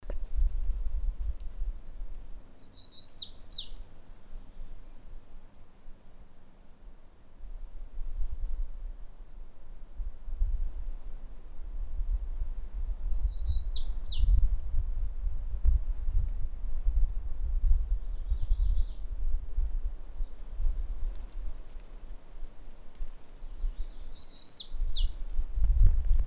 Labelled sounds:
Black-throated Grey Warbler (Setophaga nigrescens)
- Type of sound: song
- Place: Huachuca Canyon, Cochise County, Arizona, United States
- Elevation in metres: 1800
- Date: 2017-04-10 10:30